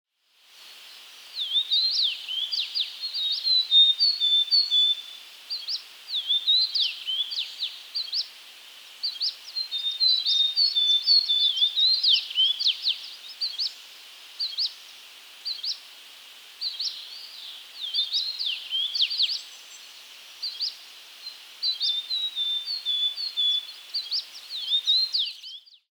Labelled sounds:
Willow Tit (Poecile montanus)
- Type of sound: song
- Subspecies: baicalensis
- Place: Rachmanovskiy lake, Altai, Kazakhstan
- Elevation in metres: 1800
- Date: 2013-07-02 12:00
- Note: Sino-Japanese song type. Same ind as XC146673